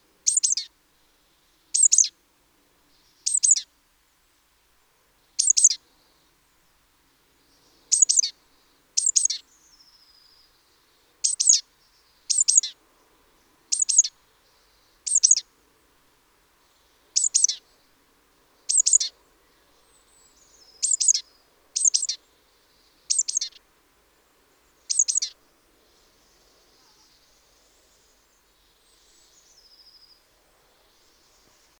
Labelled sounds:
Great Tit (Parus major)
- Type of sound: song